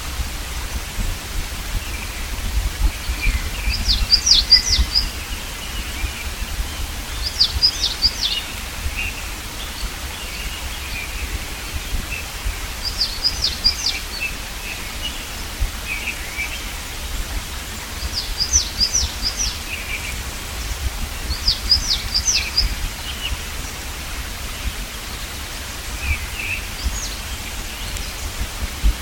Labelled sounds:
Marsh Tit (Poecile palustris)
- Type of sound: song